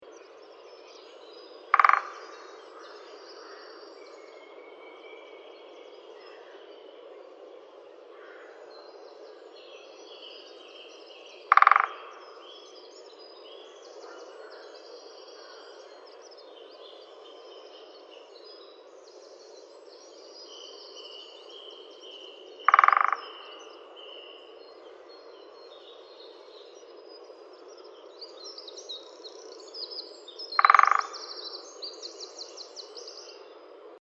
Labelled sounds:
Great Spotted Woodpecker (Dendrocopos major)
- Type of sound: drum
- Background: Zwarte Kraai)
- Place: Heilig Geestgoedbos, Munte, Oost-Vlaanderen, Belgium
- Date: 2008-03-08 09:30